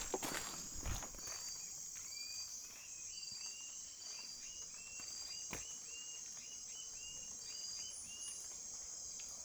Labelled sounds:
Bronzy Jacamar (Galbula leucogastra)
- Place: Manaus, Amazonas, Brazil
- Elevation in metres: 80
- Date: 2020-12-29 16:00